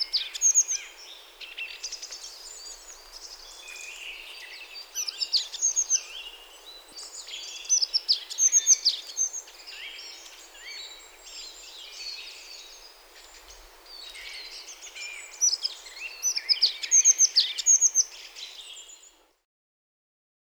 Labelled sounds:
European Crested Tit (Lophophanes cristatus)
- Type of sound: call